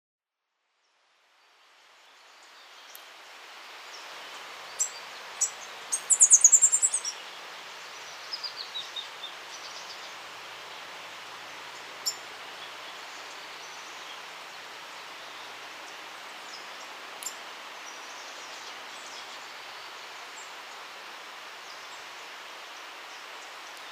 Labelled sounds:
Guira Tanager (Hemithraupis guira)
- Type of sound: song
- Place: El Eden del Combeima, Ibagué, Tolima, Colombia
- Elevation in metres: 1600
- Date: 2022-11-05 10:08